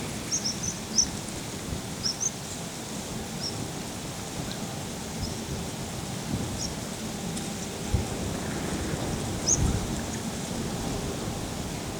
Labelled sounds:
Water Pipit (Anthus spinoletta)
- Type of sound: nocturnal flight call
- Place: Arrondissement de Montbard (near Époisses), Côte-d'Or, Bourgogne-Franche-Comté, France
- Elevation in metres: 240
- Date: 2022-03-21 05:13